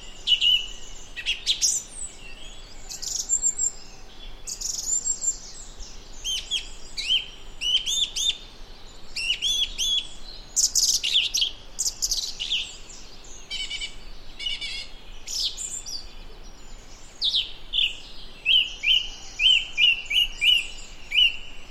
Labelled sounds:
Song Thrush (Turdus philomelos)
- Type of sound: song